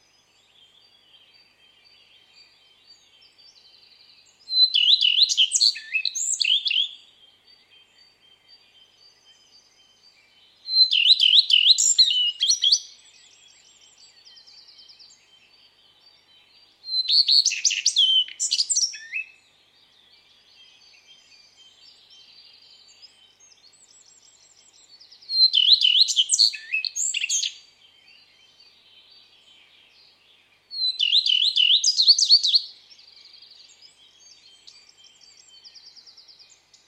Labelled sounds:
Common Redstart (Phoenicurus phoenicurus)